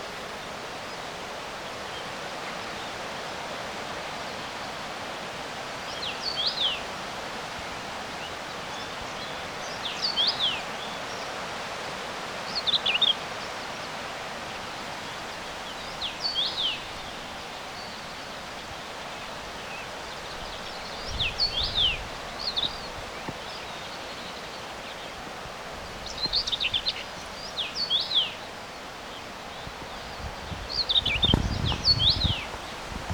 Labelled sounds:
Common Rosefinch (Carpodacus erythrinus)
- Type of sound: song